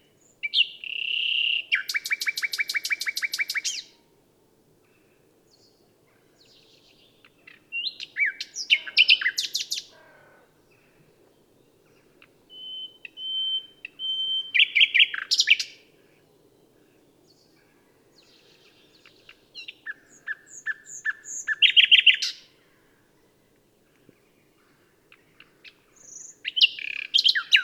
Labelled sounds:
Common Nightingale (Luscinia megarhynchos)
- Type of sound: song